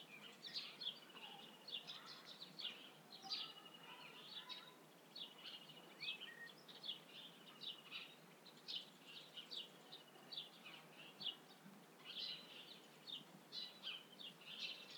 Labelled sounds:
House Sparrow (Passer domesticus)
- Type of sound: call